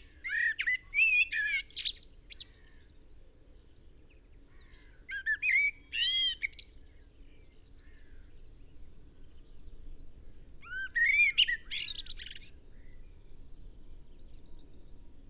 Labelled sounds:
Common Blackbird (Turdus merula)
- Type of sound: song